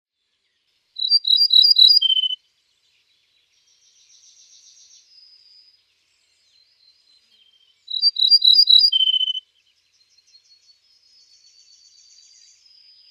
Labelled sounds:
Ortolan Bunting (Emberiza hortulana)
- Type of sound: song
- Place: Gmina Piątek (near Sypin), łęczycki, województwo łódzkie, Poland
- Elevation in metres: 100
- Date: 2018-05-20 09:00